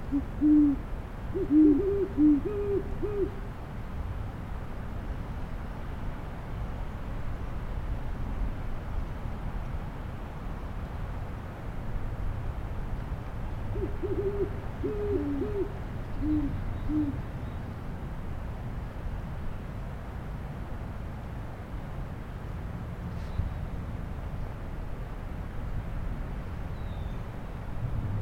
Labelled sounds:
Great Horned Owl (Bubo virginianus)
- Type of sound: song